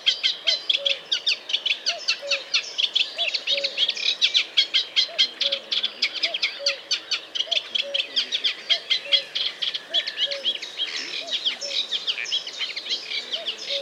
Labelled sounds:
Eurasian Reed Warbler (Acrocephalus scirpaceus)
- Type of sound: song